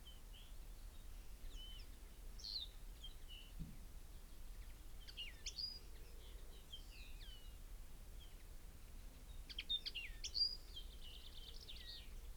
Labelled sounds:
Common Linnet (Linaria cannabina)
- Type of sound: song
- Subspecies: cannabina
- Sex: male
- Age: adult
- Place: Ryedale District (near West Lutton), North Yorkshire, England, United Kingdom
- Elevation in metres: 90
- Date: 2021-04-10 09:01
- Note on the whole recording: Linnet song ... dpa 4060s clipped to bag to Zoom H5 ... unedited unattended recording ... background noise